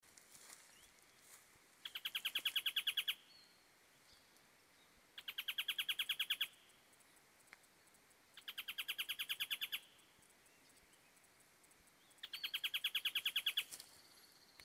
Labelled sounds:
Ochre-flanked Tapaculo (Eugralla paradoxa)
- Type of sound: song
- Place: Pellahuen, Lumaco, IX Región, Chile
- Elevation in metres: 180
- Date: 2017-12-13 12:08